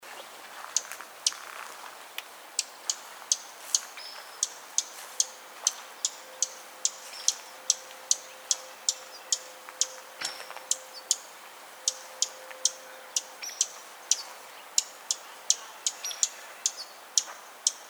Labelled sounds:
Dark-eyed Junco (Junco hyemalis)
- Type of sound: call
- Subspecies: dorsalis
- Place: Flagstaff, Coconino, Arizona, United States
- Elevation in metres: 2100
- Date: 2013-08-24 09:00
- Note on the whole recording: Natural calls from an adult foraging on ground in Ponderosa Pine woodland